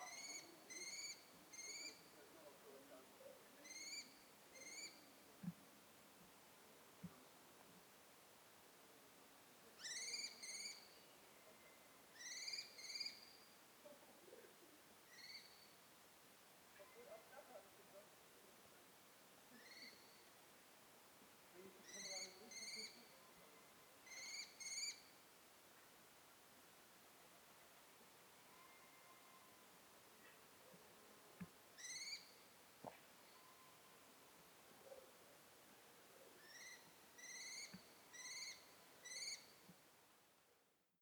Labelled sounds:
Common Kestrel (Falco tinnunculus)
- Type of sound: call